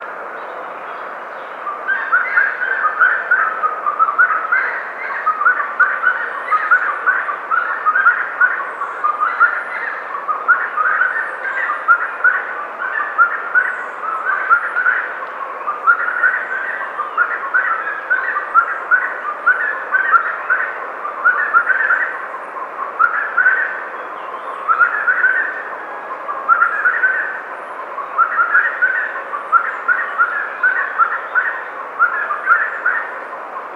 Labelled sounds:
Russet-naped Wood Rail (Aramides albiventris)
- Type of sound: song
- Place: Xalapa Enríquez, Xalapa, Veracruz, Mexico
- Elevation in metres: 1400
- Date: 2016-04-19 07:30